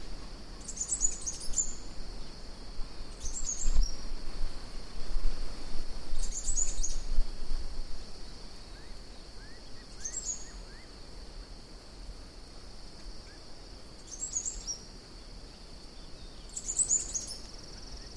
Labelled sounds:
Black Sunbird (Leptocoma aspasia)
- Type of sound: call
- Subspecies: auriceps
- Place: Jalan Logging Besar, East Morotai, Morotai Island, North Maluku, Indonesia
- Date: 2014-07-03 10:25
- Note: Song ? Given by a female-type plumaged bird. Same bird as XC194803. in logged forest